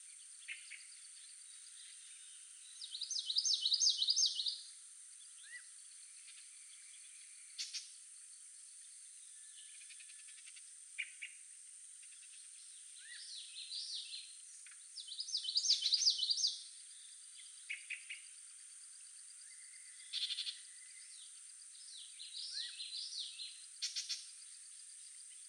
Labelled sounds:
Common Yellowthroat (Geothlypis trichas)
- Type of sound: song
- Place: Patagonia - Sonoita Creek Preserve, Santa Cruz county, Arizona, United States
- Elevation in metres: 1200
- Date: 2019-08-03 10:52